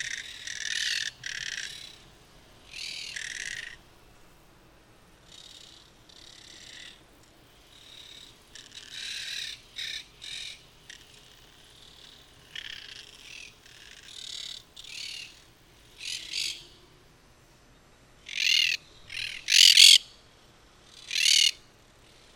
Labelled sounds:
Monk Parakeet (Myiopsitta monachus)
- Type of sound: call